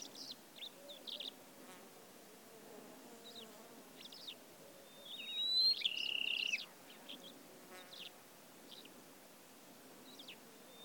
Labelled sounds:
African Rock Pipit (Anthus crenatus)
- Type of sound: song